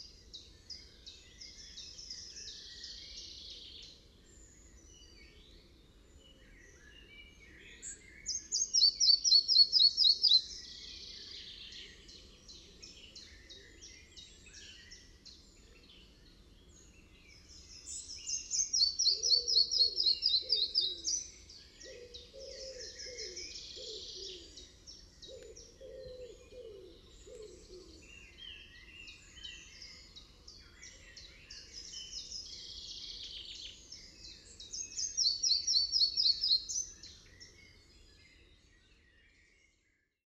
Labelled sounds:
Red-breasted Flycatcher (Ficedula parva)
- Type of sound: song